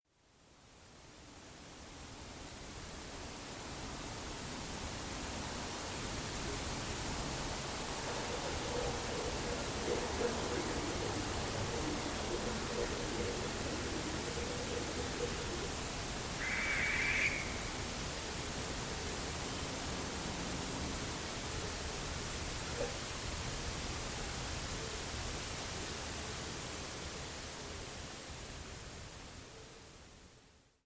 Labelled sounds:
Western Barn Owl (Tyto alba)
- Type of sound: nocturnal flight call
- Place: Isle of Wight (near Ventnor), Isle of Wight, England, United Kingdom
- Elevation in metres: 70
- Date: 2020-08-11 00:20